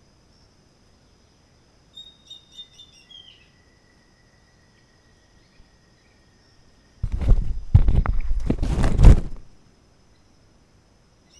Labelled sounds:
Southern Chestnut-tailed Antbird (Sciaphylax hemimelaena)
- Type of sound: ? song